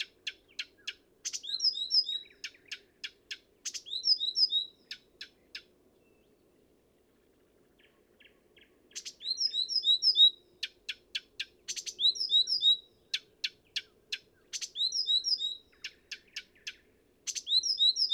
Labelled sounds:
Blyth's Reed Warbler (Acrocephalus dumetorum)
- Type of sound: song